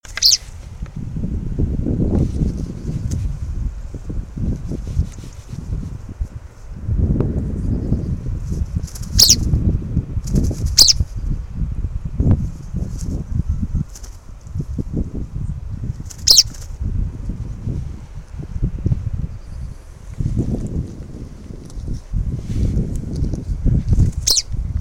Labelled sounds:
Richard's Pipit (Anthus richardi)
- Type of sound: call
- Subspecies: richardi
- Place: Nemiña, Spain
- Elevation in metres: 20
- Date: 2017-12-12 10:00